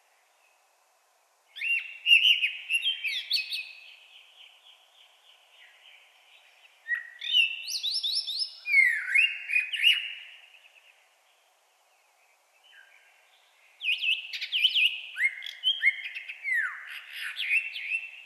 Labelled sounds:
Chinese Blackbird (Turdus mandarinus)